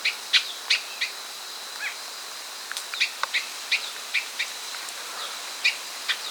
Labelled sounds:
Grand Comoro Brush Warbler (Nesillas brevicaudata)
- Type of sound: call
- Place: above Mvouni, Grand Comoro, Comoros
- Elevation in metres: 1300
- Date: 2012-11-08 10:00